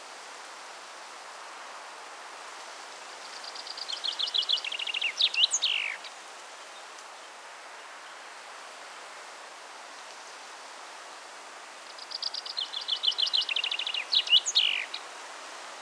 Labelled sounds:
Common Chaffinch (Fringilla coelebs)
- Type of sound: song